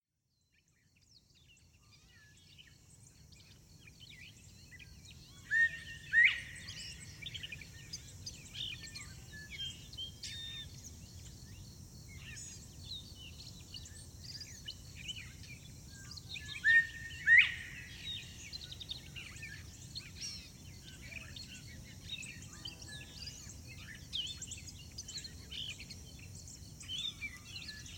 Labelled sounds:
Northern Bobwhite (Colinus virginianus)
- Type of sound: song
- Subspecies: virginianus
- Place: Bloomingdale, Chatham County, Georgia, United States
- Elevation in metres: 20
- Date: 2017-06-18 10:30
- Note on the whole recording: heard in dense second-growth pine forest. There are very likely remnant Long-leaf pine on this tract, but the majority is Loblolly pine